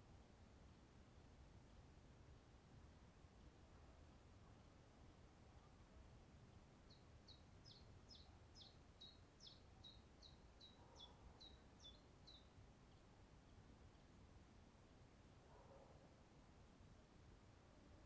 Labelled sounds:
Common Chiffchaff (Phylloscopus collybita)